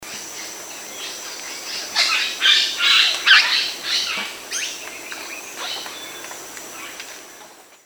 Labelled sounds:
Bald Parrot (Pyrilia aurantiocephala)
- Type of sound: flight call
- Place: Pousada Thaimaçu. Rio São Benedito, Brazil
- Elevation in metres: 180
- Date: 2003-04-12 08:17